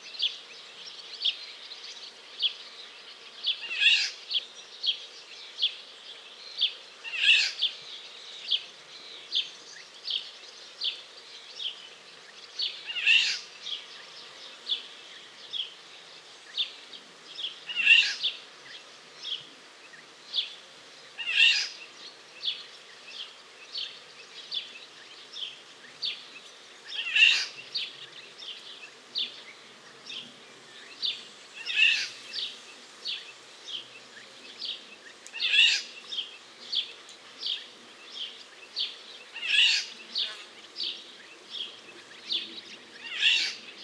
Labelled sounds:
Eurasian Golden Oriole (Oriolus oriolus)
- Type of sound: call